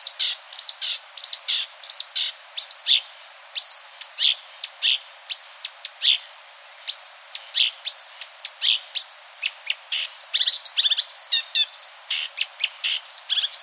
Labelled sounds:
Marsh Warbler (Acrocephalus palustris)